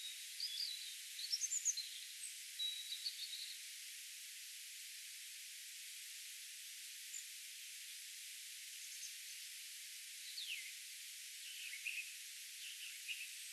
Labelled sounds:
European Robin (Erithacus rubecula)
- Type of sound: song